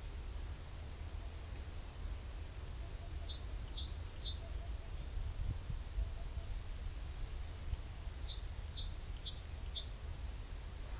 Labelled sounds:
Forest Wagtail (Dendronanthus indicus)
- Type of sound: song